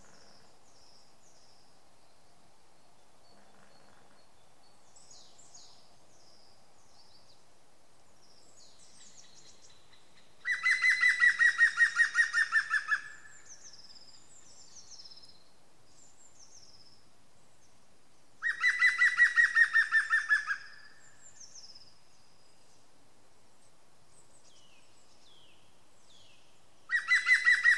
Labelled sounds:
European Green Woodpecker (Picus viridis)
- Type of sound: song